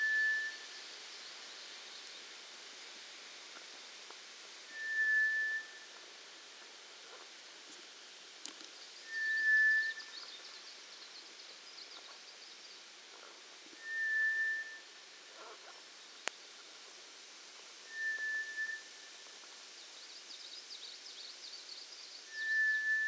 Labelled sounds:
White's Thrush (Zoothera aurea)
- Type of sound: song
- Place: Irkutsky District, Irkutskaya oblast, Russian Federation
- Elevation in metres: 550
- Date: 2019-06-18 05:00